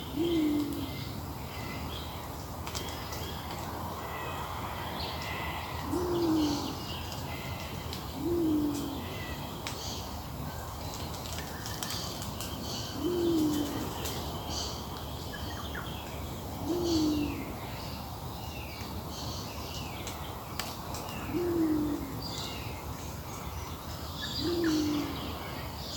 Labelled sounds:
Torresian Imperial Pigeon (Ducula spilorrhoa)
- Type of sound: call
- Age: adult
- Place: Tiwi, City of Darwin, Northern Territory, Australia
- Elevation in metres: 10
- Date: 2021-09-17 08:13
- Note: typical whooo call